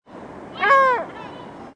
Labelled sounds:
Yellow-legged Gull (Larus michahellis)
- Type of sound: call
- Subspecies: atlantis
- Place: Montaña Clara, Lanzarote, Las Palmas, Canary Islands, Spain
- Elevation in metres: 200
- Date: 2020-01-16 06:00